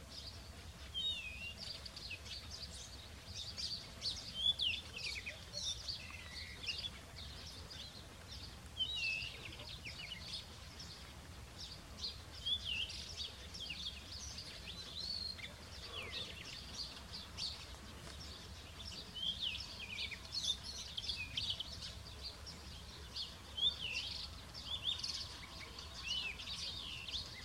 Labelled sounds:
Black Scrub Robin (Cercotrichas podobe)
- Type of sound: song
- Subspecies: melanoptera
- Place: Al Umran, Al Ahsa, Eastern Province, Saudi Arabia
- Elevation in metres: 130
- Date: 2020-01-24 07:30